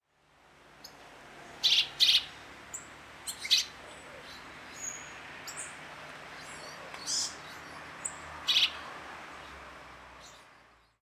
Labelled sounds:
Olive-backed Euphonia (Euphonia gouldi)
- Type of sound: call
- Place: Posada Andrea Christina Heredia Province, Puerto Viejo de Sarapiqui Costa Rica, Costa Rica
- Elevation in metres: 50
- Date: 2017-11-14 11:30